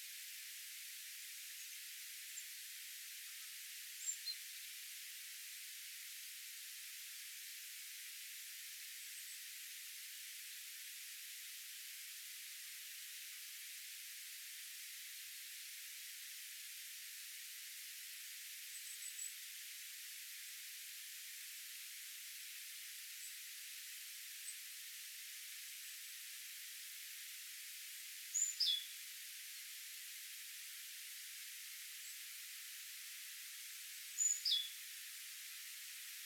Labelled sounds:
Great Tit (Parus major)
- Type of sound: call